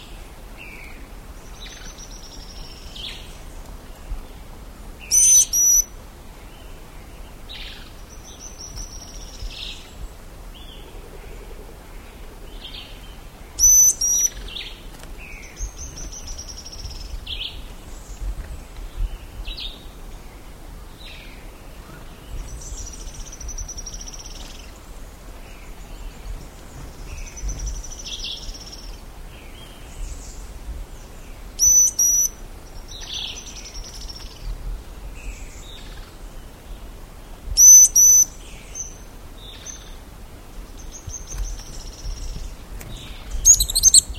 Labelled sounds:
Buff-banded Tyrannulet (Mecocerculus hellmayri)
- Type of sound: call